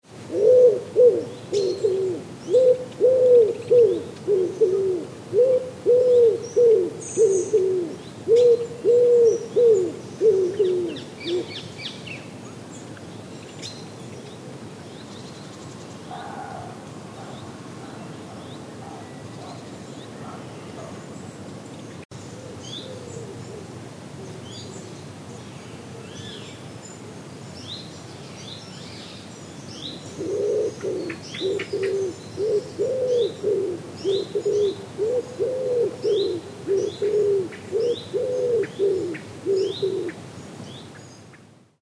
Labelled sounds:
Common Wood Pigeon (Columba palumbus)
- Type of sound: song
- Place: Boerderij Meijendel eo, Meijendel, Wassenaar, ZH, Netherlands
- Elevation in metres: 3
- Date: 2011-07-20 06:45
- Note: [52.129, 4.333]